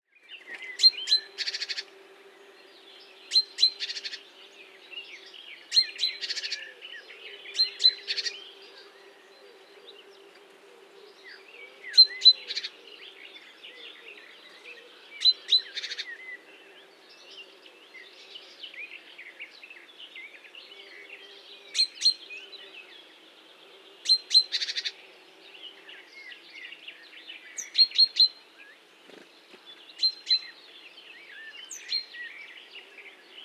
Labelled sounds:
Great Tit (Parus major)
- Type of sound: call
- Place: Sala Municipality, Västmanland County, Sweden
- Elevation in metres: 60
- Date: 2022-06-06 05:00